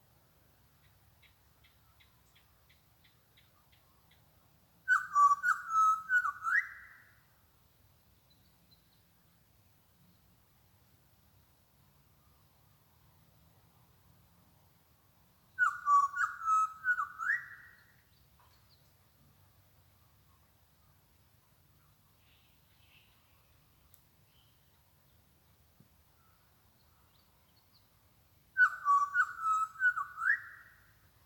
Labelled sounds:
Pied Butcherbird (Cracticus nigrogularis)
- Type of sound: call